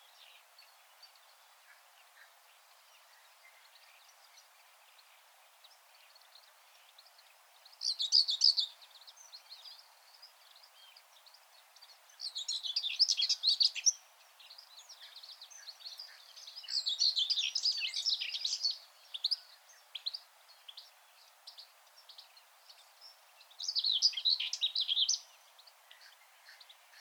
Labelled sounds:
Common Whitethroat (Curruca communis)